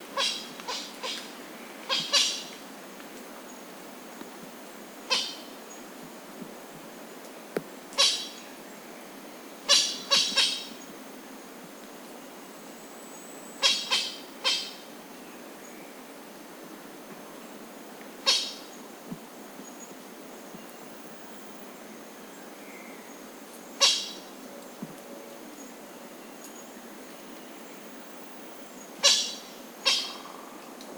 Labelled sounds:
Luzon Hornbill (Penelopides manillae)
- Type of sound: call
- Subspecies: manillae
- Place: Subic Bay Freeport Zone, Bataan, Central Luzon, Philippines
- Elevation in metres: 160
- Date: 2014-02-03 16:00
- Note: Zoom H2n (LoCut, 24/96). Audacity (Lowpass filter set at 200Hz/24dB ; amplification with peak at -6dB)